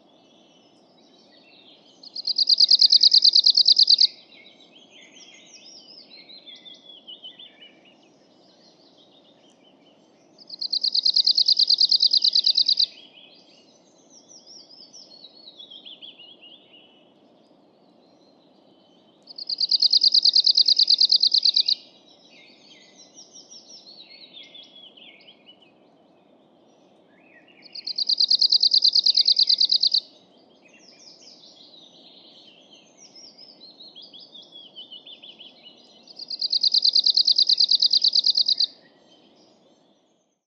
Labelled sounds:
Arctic Warbler (Phylloscopus borealis)
- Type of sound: song